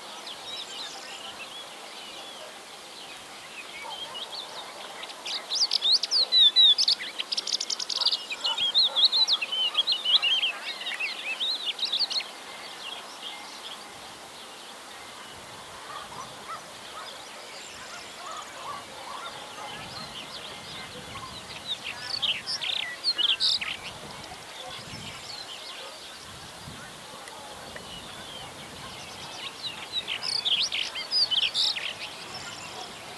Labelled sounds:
Thekla's Lark (Galerida theklae)
- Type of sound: song